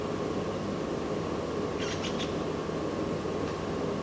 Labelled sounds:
Ring Ouzel (Turdus torquatus)
- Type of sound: call, flight call, nocturnal flight call
- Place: Great Britain (near Scopwick), Lincolnshire, England, United Kingdom
- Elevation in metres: 20
- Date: 2020-09-15 23:48
- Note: Recorder runs all night in rural Lincolnshire. No modification to recording, but 300Hz low-cut filter set on recorder. ID updated after confirmation on forum